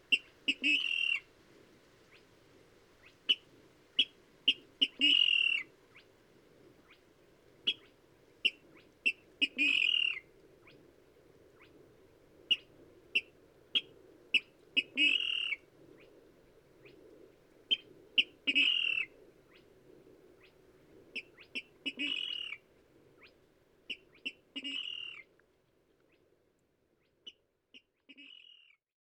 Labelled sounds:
Water Rail (Rallus aquaticus)
- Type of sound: song